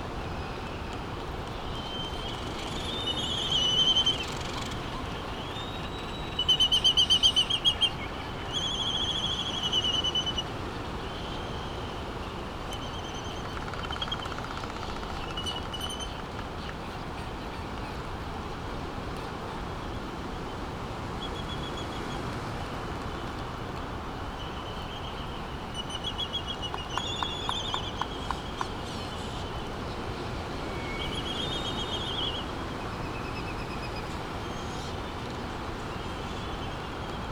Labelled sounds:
Laysan Albatross (Phoebastria immutabilis)
- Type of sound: display